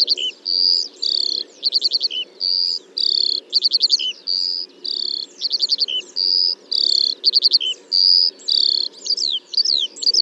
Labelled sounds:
Eurasian Skylark (Alauda arvensis)
- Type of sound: song